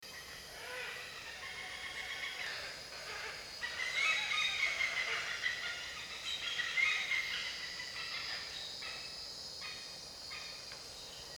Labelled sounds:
Black Hornbill (Anthracoceros malayanus)
- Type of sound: call
- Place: Pekan Quarry, Pulau Ubin, Singapore
- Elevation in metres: 20
- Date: 2022-06-11 10:30